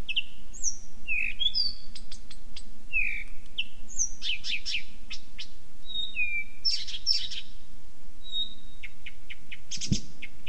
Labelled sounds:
Blyth's Reed Warbler (Acrocephalus dumetorum)
- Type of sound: song